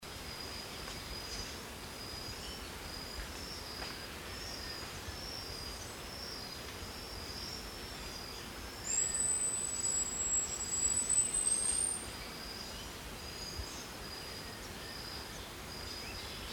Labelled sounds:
Golden-breasted Fruiteater (Pipreola aureopectus)
- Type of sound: call, song
- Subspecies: decora
- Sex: male
- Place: Magdalena: San Lorenzo ridge, Sierra Nevada de Santa Marta, Colombia
- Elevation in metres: 1800
- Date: 2007-02-08 09:05
- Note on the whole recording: First 20 s natural, rest after playback. Humid forest. Krabbe (2008) cut 1. Tape reference: A 365, 371-374